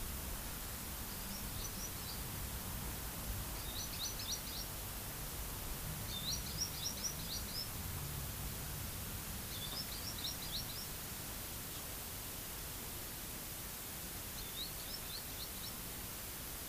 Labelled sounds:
Green Sandpiper (Tringa ochropus)
- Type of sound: call, flight call, nocturnal flight call
- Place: Flamborough, East Riding of Yorkshire, United Kingdom
- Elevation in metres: 40
- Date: 2021-09-12 21:05